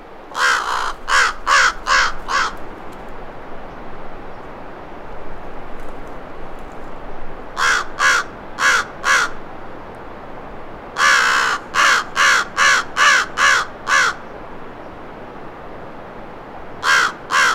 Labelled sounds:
American Crow (Corvus brachyrhynchos)
- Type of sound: call